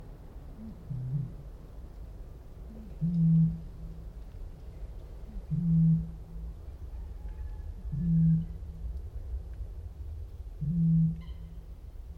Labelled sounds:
Eurasian Bittern (Botaurus stellaris)
- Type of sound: song
- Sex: male
- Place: Arrondissement du Blanc (near Sainte-Gemme), Indre, Centre-Val de Loire, France
- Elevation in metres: 100
- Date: 2021-03-05